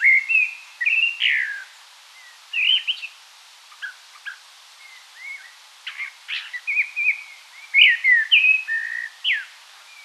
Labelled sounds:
Chinese Thrush (Turdus mupinensis)
- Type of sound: song